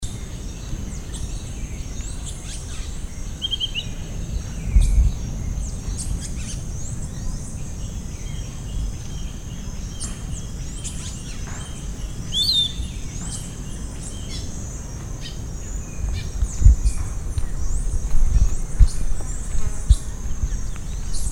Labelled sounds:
Piratic Flycatcher (Legatus leucophaius)
- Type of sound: call
- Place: Amigos de Osa, Piro, Peninsula de Osa, Puntarenas, Costa Rica
- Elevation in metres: 50
- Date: 2009-06-26